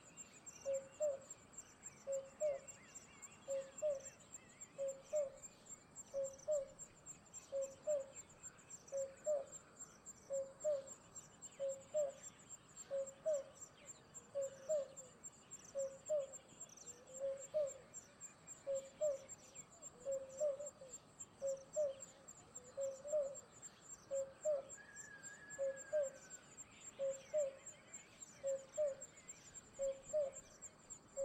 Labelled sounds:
African Cuckoo (Cuculus gularis)
- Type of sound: song